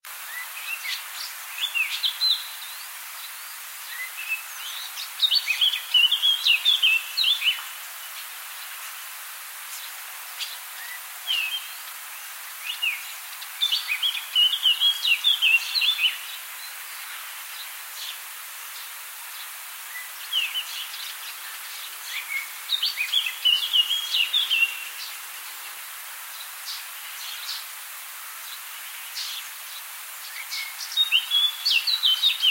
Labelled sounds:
Eurasian Blackcap (Sylvia atricapilla)
- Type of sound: song
- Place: Fontenebro, Collado Villalba, Madrid, Spain
- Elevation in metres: 980
- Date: 2009-07-01 08:30
- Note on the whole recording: This sample could belong to a Blackcap Sylvia atricapilla. See discussions 1359 and 1386 in forum